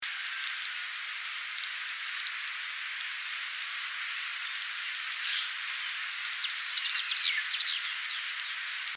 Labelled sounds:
Uniform Swiftlet (Aerodramus vanikorensis)
- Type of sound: flight call
- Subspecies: lugubris
- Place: Isabel Island - c.250m w of Tiratonga village, Solomon Islands
- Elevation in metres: 550
- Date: 2015-09-23 10:15